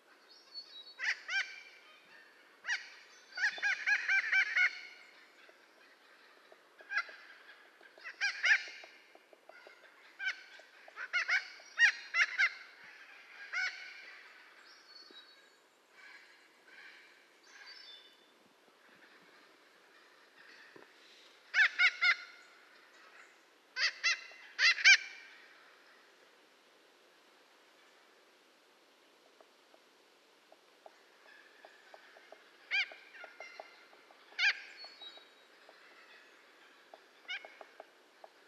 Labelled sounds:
Thick-billed Parrot (Rhynchopsitta pachyrhyncha)
- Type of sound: call